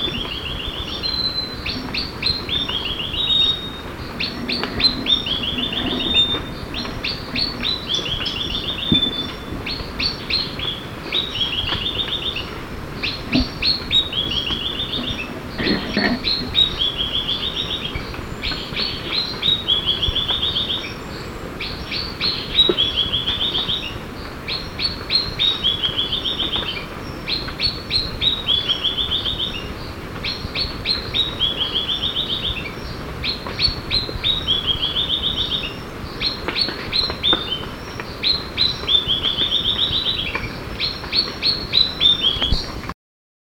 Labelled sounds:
Scaly-throated Leaftosser (Sclerurus guatemalensis)
- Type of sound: song